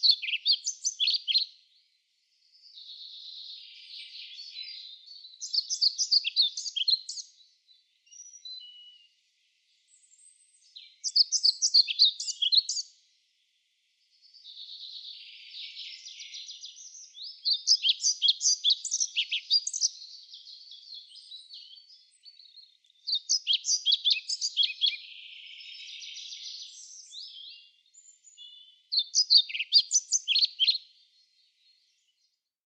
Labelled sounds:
European Pied Flycatcher (Ficedula hypoleuca)
- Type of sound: song